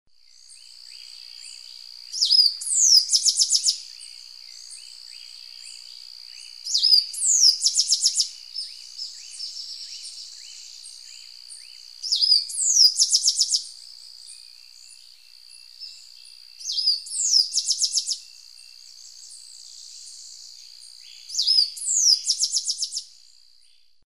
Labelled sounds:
Choco Brushfinch (Atlapetes crassus)
- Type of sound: song
- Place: Pichincha: Mindo area, Ecuador
- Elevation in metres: 1400
- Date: 1997-08-15